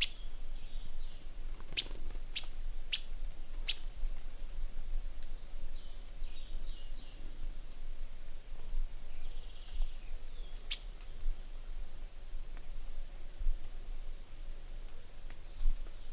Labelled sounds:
Black-crested Warbler (Myiothlypis nigrocristata)